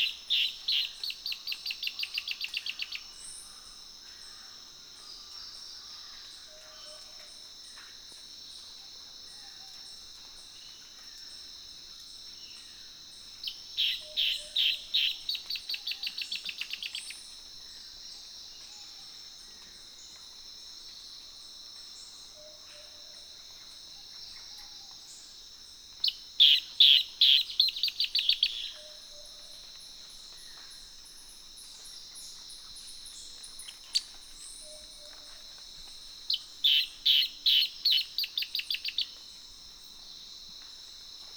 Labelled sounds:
Striated Antbird (Drymophila devillei)
- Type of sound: song